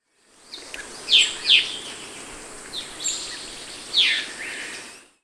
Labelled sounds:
White-browed Laughingthrush (Pterorhinus sannio)
- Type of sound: call
- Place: Doi Pha Hom Pok National Park, Fang, Chiang Mai, Thailand
- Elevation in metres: 1700
- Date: 2016-03-03 09:30